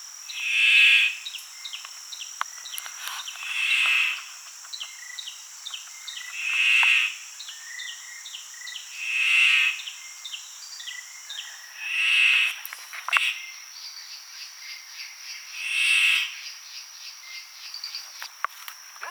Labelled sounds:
Willard's Sooty Boubou (Laniarius willardi)
- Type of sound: call